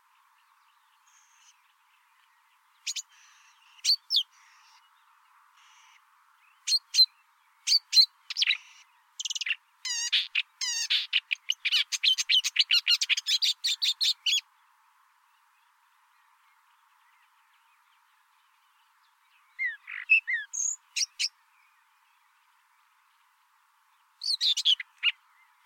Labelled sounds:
Marsh Warbler (Acrocephalus palustris)
- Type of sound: song